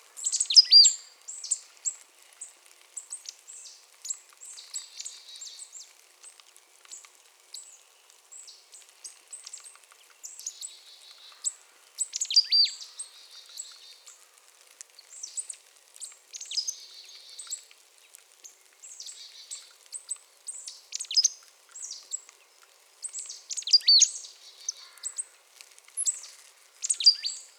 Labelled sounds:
Marsh Tit (Poecile palustris)
- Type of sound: alarm call, call, various calls
- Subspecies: palustris
- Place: Włodawa (near Wlodawa), włodawski, lubelskie, Poland
- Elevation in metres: 170
- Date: 2019-03-20 09:00